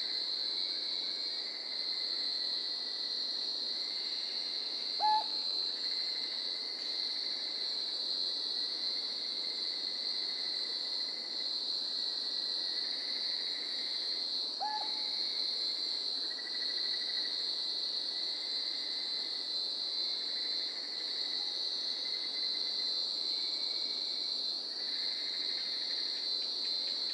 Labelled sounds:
Sunda Scops Owl (Otus lempiji)
- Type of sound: call